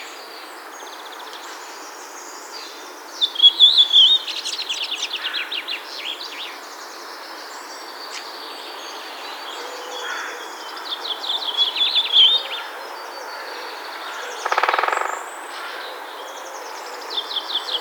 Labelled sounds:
Great Spotted Woodpecker (Dendrocopos major)
- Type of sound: drumming